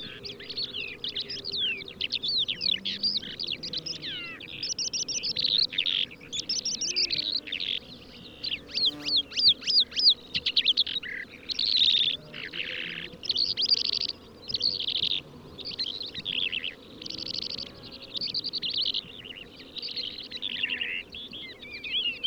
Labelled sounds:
Calandra Lark (Melanocorypha calandra)
- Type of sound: song